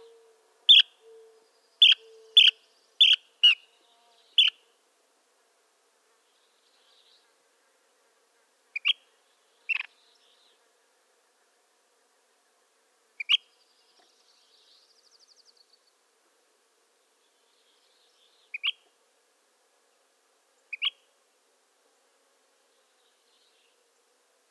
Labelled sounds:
Ash-throated Flycatcher (Myiarchus cinerascens)
- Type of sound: call